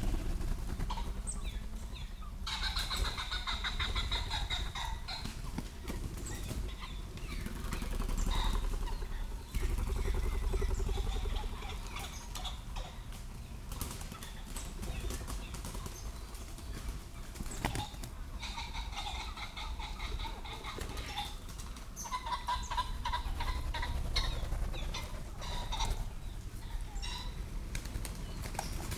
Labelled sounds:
Common Pheasant (Phasianus colchicus)